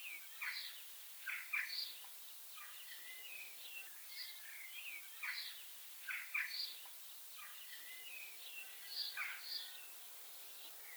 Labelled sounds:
Western Jackdaw (Coloeus monedula)